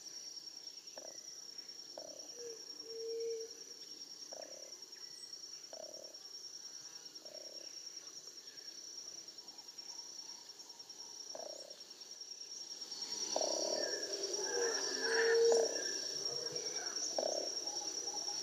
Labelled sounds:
Green Ibis (Mesembrinibis cayennensis)
- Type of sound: call